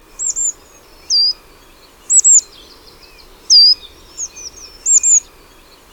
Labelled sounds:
Coal Tit (Periparus ater)
- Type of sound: call
- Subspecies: sardus
- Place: Corte, Corsica, France
- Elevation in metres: 550
- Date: 2011-04-02 07:00